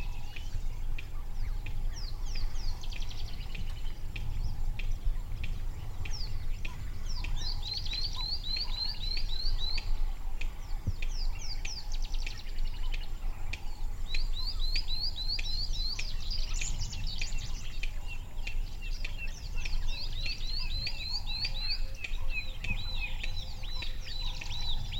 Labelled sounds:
Red-crested Korhaan (Lophotis ruficrista)
- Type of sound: song
- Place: Hwange, Matabeleland North Province, Zimbabwe
- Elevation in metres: 1000
- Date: 2016-12-15 08:30
- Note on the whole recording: Normally this species will give up to 75 clicks, probably using the tongue (Roberts Birds of Southern Africa), before breaking into a loud whistling song. This bird actually gave 95 clicks and followed on with another 10 while whistling. Other korhaans in the area were calling intermittently during this sequence (no tongue clicks could be heard from the other birds)